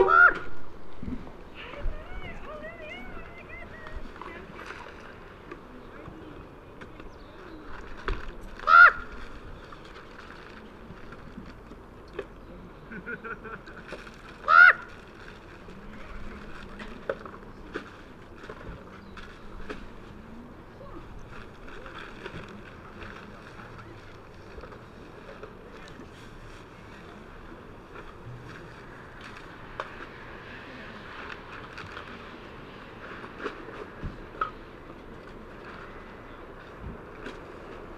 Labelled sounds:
Northern Raven (Corvus corax)
- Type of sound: call
- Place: Grand Canyon Village, Coconino County, Arizona, United States
- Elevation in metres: 2300
- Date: 2018-05-24 09:00